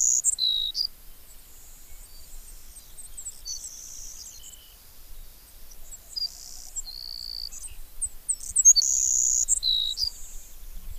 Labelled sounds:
Savannah Sparrow (Passerculus sandwichensis)
- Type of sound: song